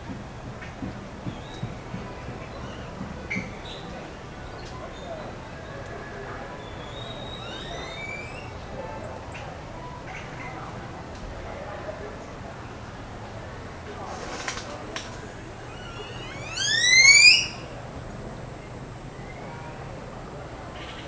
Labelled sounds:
Great-tailed Grackle (Quiscalus mexicanus)